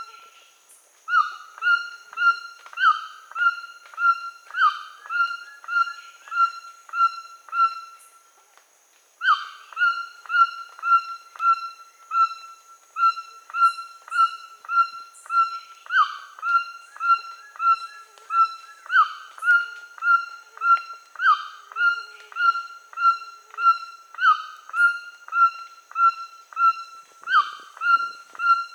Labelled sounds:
White-throated Toucan (Ramphastos tucanus)
- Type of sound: song